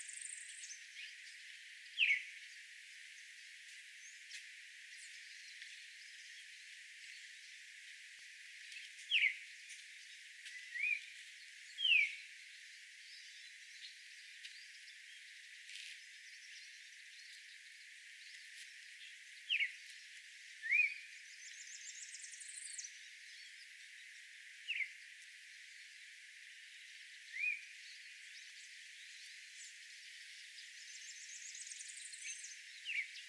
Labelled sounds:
Red-crested Cardinal (Paroaria coronata)
- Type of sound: song